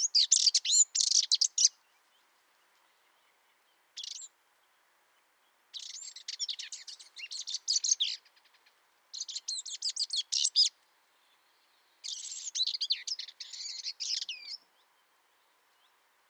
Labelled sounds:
Moltoni's Warbler (Curruca subalpina)
- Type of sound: song